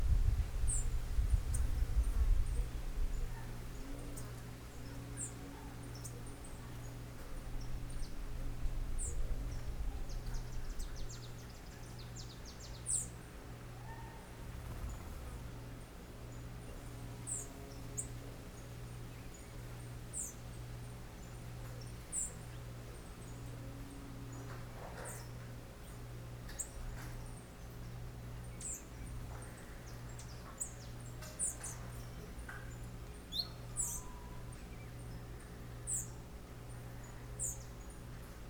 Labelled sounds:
Blue Dacnis (Dacnis cayana)
- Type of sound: call, song
- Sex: male
- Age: adult
- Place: Reserva do Setor Sítio de Recreio Caraíbas-Goiânia, Goiás, Brazil
- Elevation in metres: 750
- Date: 2023-01-20 15:37
- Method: in the hand